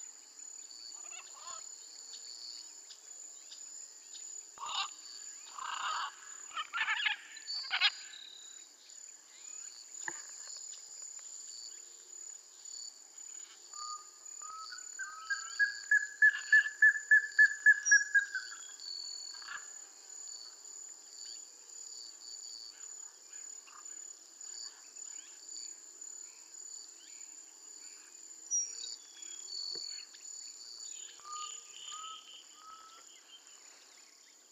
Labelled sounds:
Plumbeous Ibis (Theristicus caerulescens)
- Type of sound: call